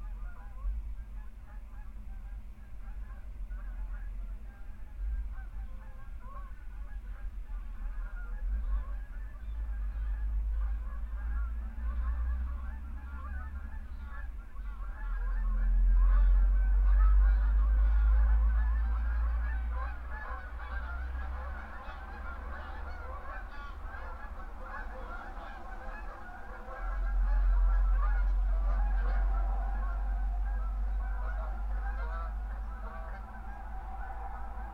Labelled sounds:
Canada Goose (Branta canadensis)
- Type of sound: nocturnal flight call